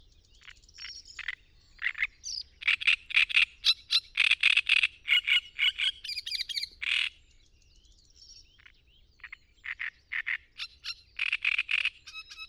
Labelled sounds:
Great Reed Warbler (Acrocephalus arundinaceus)
- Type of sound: song
- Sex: male
- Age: adult
- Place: Uckermark (near Schwedt), Gatow, Fiddichower Polder, Brandenburg, Germany
- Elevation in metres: 0
- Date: 2023-06-18 07:19